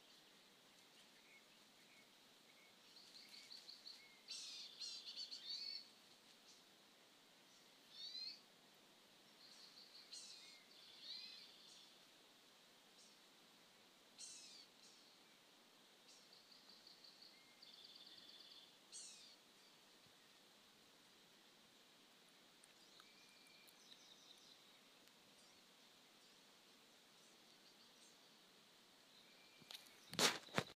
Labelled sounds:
Blue-grey Gnatcatcher (Polioptila caerulea)
- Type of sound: call